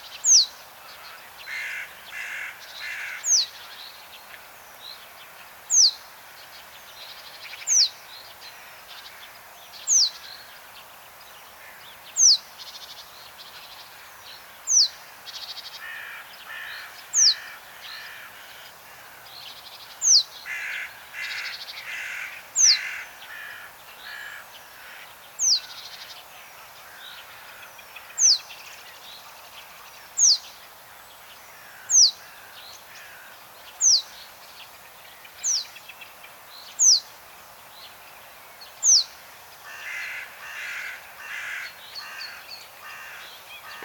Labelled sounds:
Common Reed Bunting (Emberiza schoeniclus)
- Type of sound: call